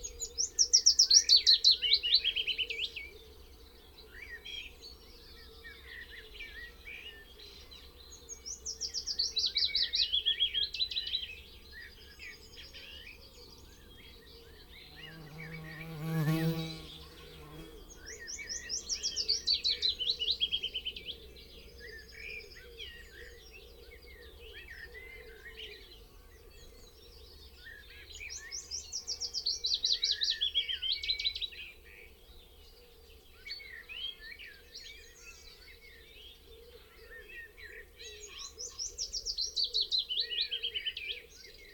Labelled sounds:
Willow Warbler (Phylloscopus trochilus)
- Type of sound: song